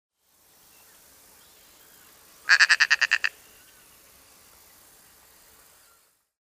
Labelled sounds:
Snail Kite (Rostrhamus sociabilis)
- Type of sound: call
- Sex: male
- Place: T. M. Goodwin Waterfowl Management Area, Brevard County, Florida, United States
- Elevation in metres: 10
- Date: 2017-07-25 10:45